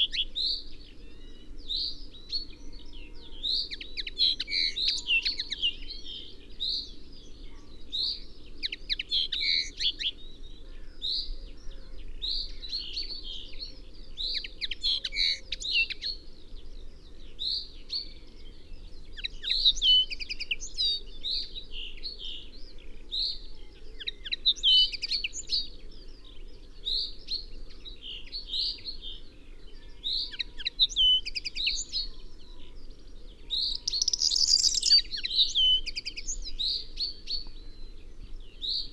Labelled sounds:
Corn Bunting (Emberiza calandra)
- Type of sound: song